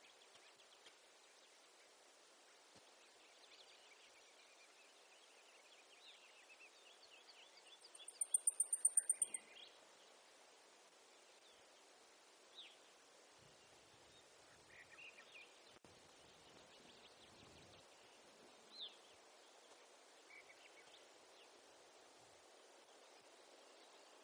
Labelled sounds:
Blackpoll Warbler (Setophaga striata)
- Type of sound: song